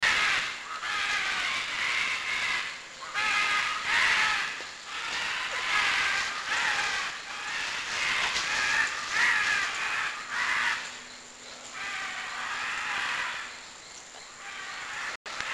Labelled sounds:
Scarlet Macaw (Ara macao)
- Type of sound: call
- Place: Rio Caura, Edo. Bolivar - Las Trincheras Lodge, Venezuela
- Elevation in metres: 100
- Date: 2012-07-21
- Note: Several birds flying up in the forest